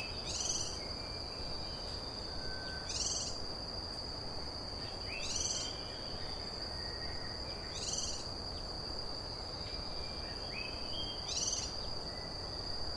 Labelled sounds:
Forest White-eye (Zosterops stenocricotus)
- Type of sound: alarm call